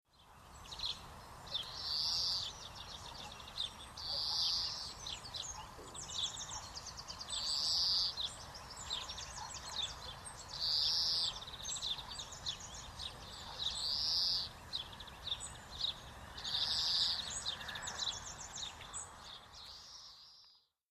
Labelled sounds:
European Greenfinch (Chloris chloris)
- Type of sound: song
- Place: Margem do Rio Minho, Vila Nova de Cerveira, Viana do Castelo, Portugal
- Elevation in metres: 0
- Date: 2020-02-15 07:32